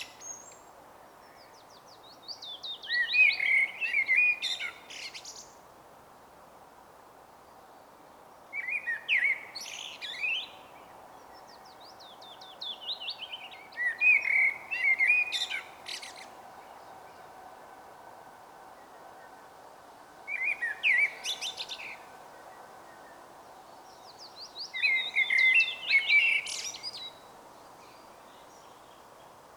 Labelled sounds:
Common Blackbird (Turdus merula)
- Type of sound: Song